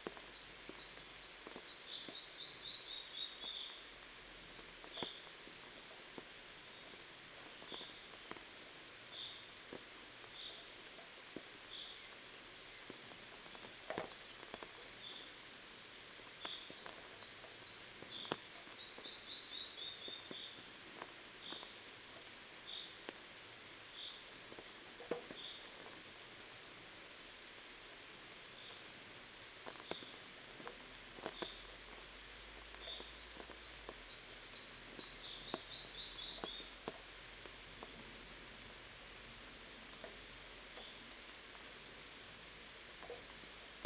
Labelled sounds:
Red-breasted Flycatcher (Ficedula parva)
- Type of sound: song